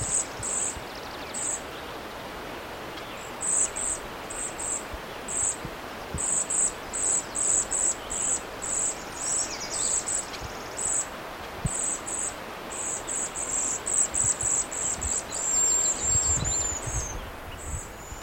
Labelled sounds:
Cedar Waxwing (Bombycilla cedrorum)